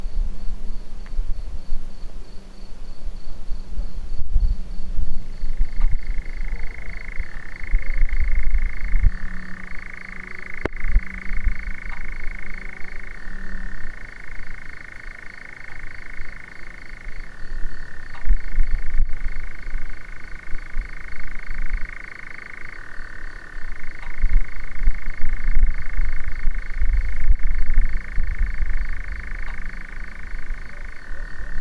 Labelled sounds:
European Nightjar (Caprimulgus europaeus)
- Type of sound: song
- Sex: male
- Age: adult
- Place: Ribera d'Ebre (near Miravet), Tarragona, Catalunya, Spain
- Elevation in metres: 20
- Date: 2022-05-16 22:30